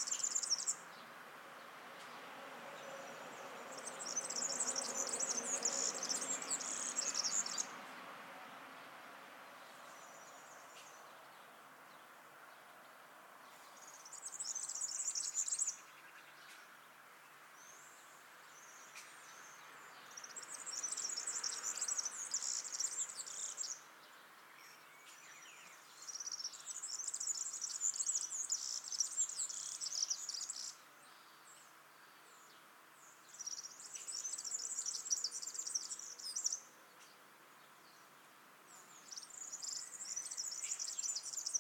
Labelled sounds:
European Serin (Serinus serinus)
- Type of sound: song